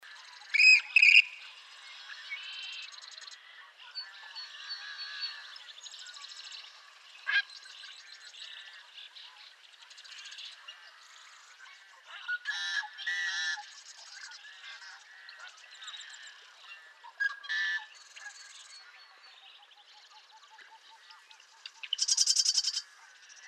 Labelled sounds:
Western Grebe (Aechmophorus occidentalis)
- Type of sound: call
- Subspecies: occidentalis
- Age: adult
- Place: Bear River Migratory Bird Refuge, Box Elder County, UT, United States
- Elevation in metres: 1300
- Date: 2018-06-15 06:03
- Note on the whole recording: interval altered at 0:35